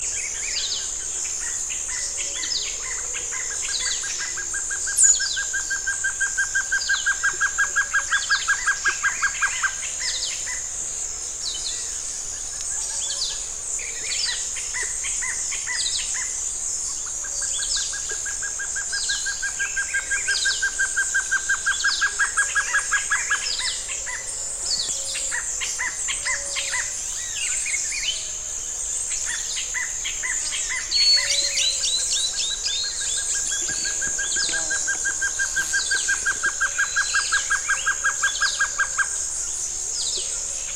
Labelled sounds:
Guianan Trogon (Trogon violaceus)
- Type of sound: song
- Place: Caño Colorado, Monagas 0 -, Venezuela
- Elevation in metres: 20
- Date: 1994-03-05